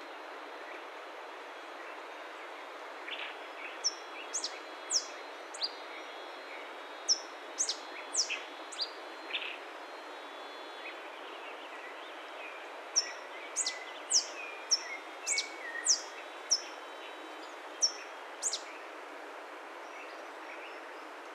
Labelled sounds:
Buff-throated Warbling Finch (Microspingus lateralis)
- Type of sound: song